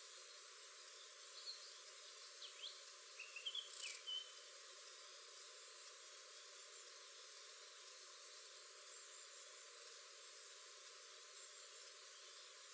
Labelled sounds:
Eurasian Blackcap (Sylvia atricapilla)
- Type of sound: song